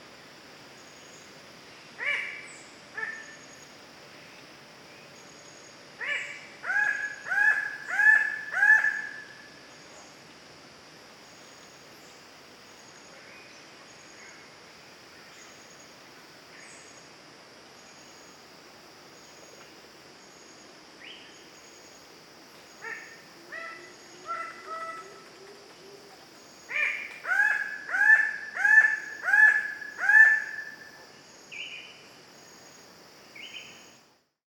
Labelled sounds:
Red Bird-of-paradise (Paradisaea rubra)